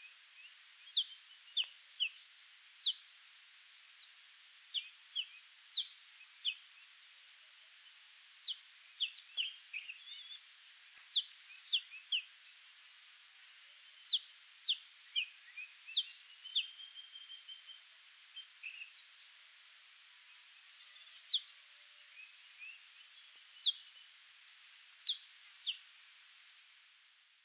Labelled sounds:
Scarlet-chested Sunbird (Chalcomitra senegalensis)
- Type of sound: song